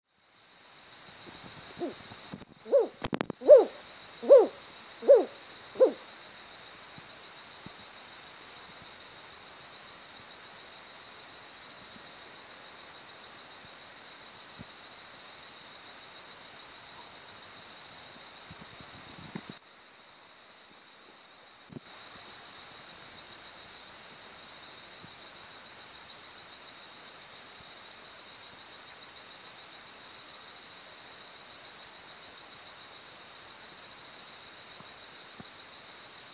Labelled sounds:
Mottled Owl (Strix virgata)
- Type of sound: song
- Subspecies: virgata
- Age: adult
- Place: Cerro Tomagato, Zaruma, El Oro, Ecuador
- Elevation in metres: 2500
- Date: 2019-08-10 20:30